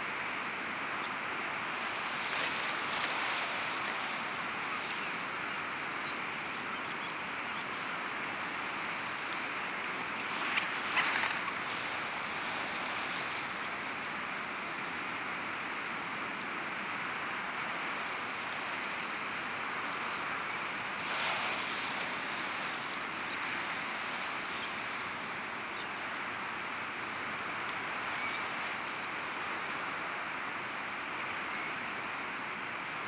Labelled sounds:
European Rock Pipit (Anthus petrosus)
- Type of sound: flight call